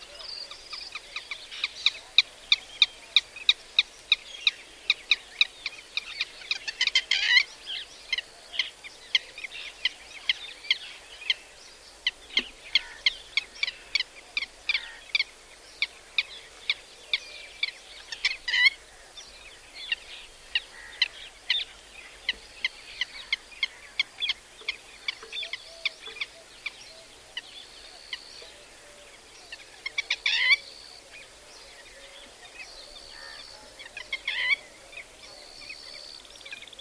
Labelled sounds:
Red-wattled Lapwing (Vanellus indicus)
- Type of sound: call, flight call, song
- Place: Corbett NP, Uttaranchal, India
- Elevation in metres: 600